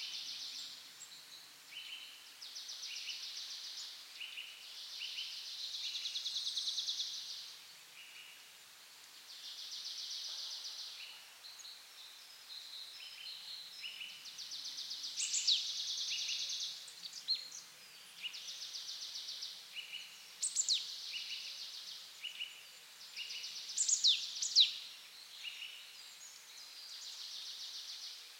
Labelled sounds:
Marsh Tit (Poecile palustris)